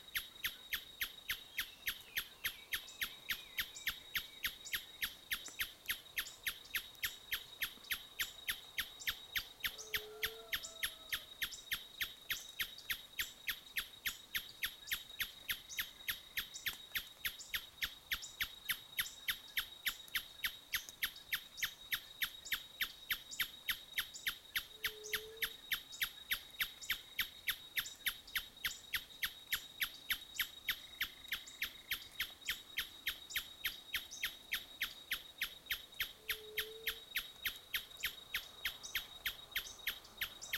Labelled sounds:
Diamantina Tapaculo (Scytalopus diamantinensis)
- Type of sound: song